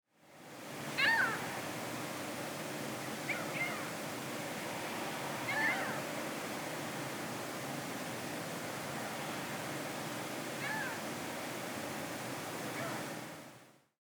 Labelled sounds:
Mediterranean Gull (Ichthyaetus melanocephalus)
- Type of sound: nocturnal flight call
- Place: Cordes-sur-Ciel, Tarn, Occitanie, France
- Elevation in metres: 280
- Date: 2022-03-31 00:30